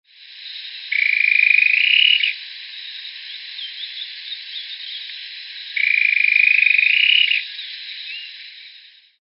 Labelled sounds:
Yellow Tyrannulet (Capsiempis flaveola)
- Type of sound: song
- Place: PN Iguazu, Misiones, Argentina
- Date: 1989-02-09